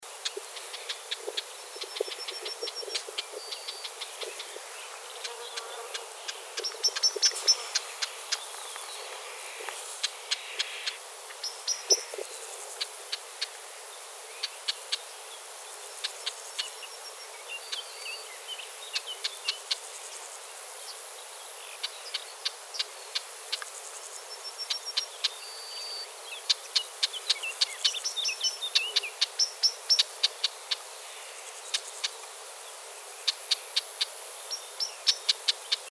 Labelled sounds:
Red-backed Shrike (Lanius collurio)
- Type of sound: alarm call
- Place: Stilleking, Lüdenscheid, Germany
- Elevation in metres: 400
- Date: 2019-07-07 11:00
- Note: Alarm call from male, two Juveniles and female present nearby. Editing: High-pass filter, some amplification. Equipment: iPhone 6s with internal microphone